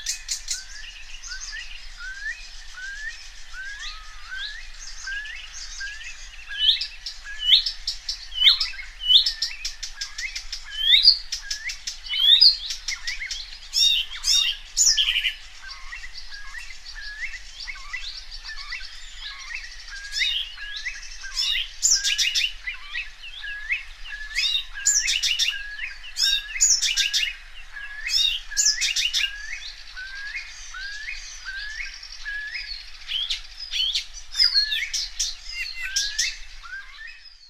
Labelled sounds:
Blyth's Reed Warbler (Acrocephalus dumetorum)
- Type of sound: song